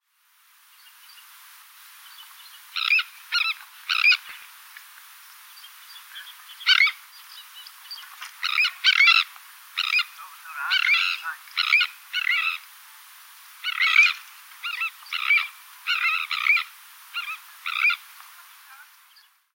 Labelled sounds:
Sandwich Tern (Thalasseus sandvicensis)
- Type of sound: call
- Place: Cavallino (near Punta Sabbioni), Province of Lecce, Apulia, Italy
- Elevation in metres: 0
- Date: 2016-05-17 11:30
- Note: over the beach